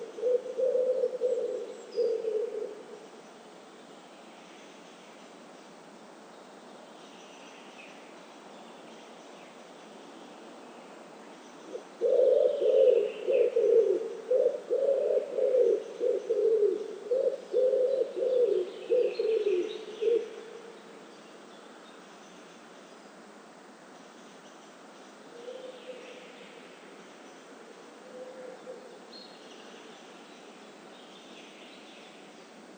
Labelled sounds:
Common Wood Pigeon (Columba palumbus)
- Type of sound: song